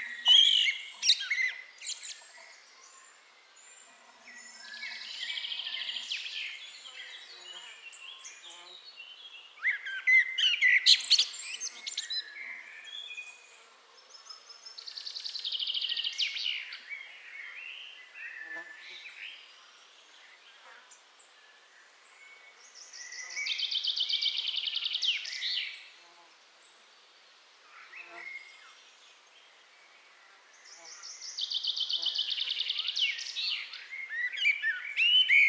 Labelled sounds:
Common Blackbird (Turdus merula)
- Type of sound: song